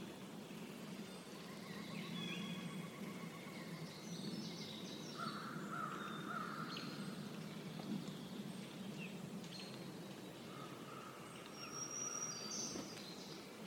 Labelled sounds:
Canada Warbler (Cardellina canadensis)
- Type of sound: song